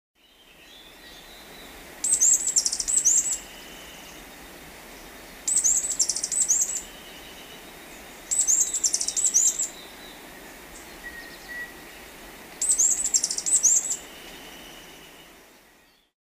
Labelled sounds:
Andean Emerald (Uranomitra franciae)
- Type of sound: song
- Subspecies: viridiceps
- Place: Pichincha: 1-4 km SSW of Tandayapa, Ecuador
- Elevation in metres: 1900